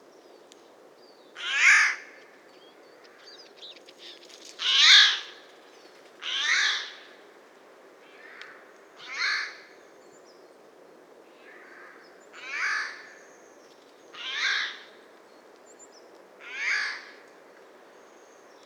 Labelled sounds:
Eurasian Jay (Garrulus glandarius)
- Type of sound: call, imitation, song
- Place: Grande-Rivière Château, Jura, Bourgogne-Franche-Comté, France
- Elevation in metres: 1100
- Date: 2021-04-05 07:00